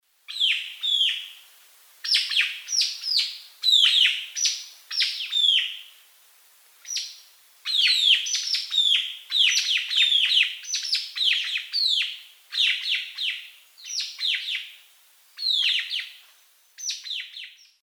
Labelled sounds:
White-capped Tanager (Sericossypha albocristata)
- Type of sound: call, group calls
- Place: Napo: 'Cabañas San Isidro', 1-2 km SW Cosanga, Ecuador
- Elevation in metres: 2050